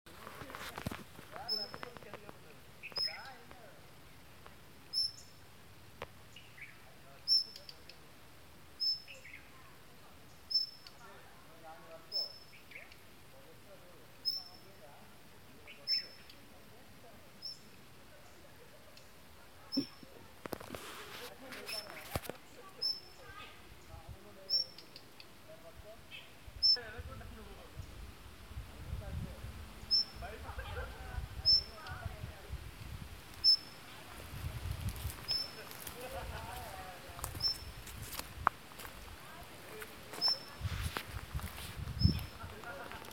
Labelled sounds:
Indian Blue Robin (Larvivora brunnea)
- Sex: male
- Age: adult
- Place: Ananthagiri Hills, Vikarabad, Ranga Reddy, Telangana, India
- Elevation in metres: 150
- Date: 2020-01-07 08:00